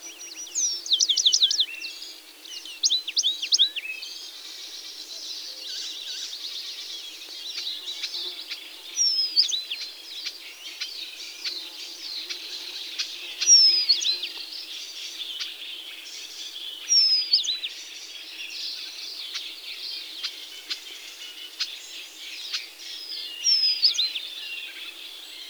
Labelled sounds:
Eurasian Penduline Tit (Remiz pendulinus)